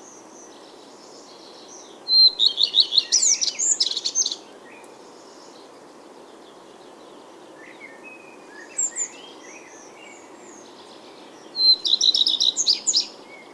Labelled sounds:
Common Redstart (Phoenicurus phoenicurus)
- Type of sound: song